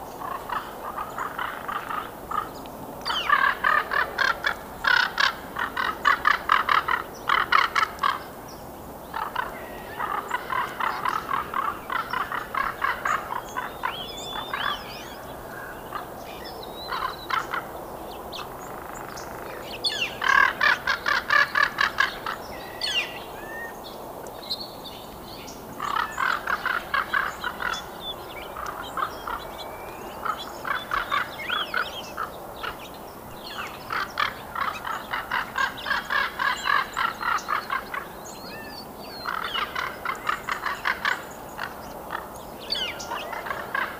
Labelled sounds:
Northern Raven (Corvus corax)
- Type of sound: flight call